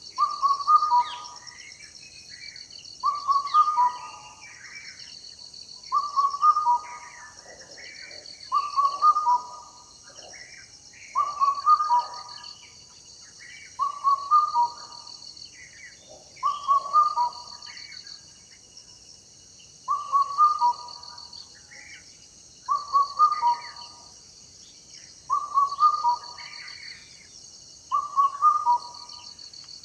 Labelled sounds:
Indian Cuckoo (Cuculus micropterus)
- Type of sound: call